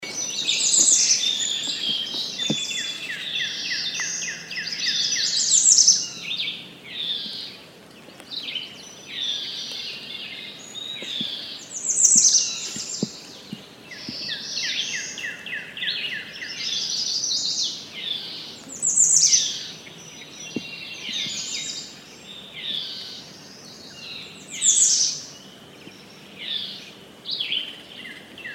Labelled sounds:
American Redstart (Setophaga ruticilla)
- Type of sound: call, song
- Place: Caroline (near Brooktondale), Tompkins County, New York, United States
- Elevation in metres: 460
- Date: 2018-06-29 08:30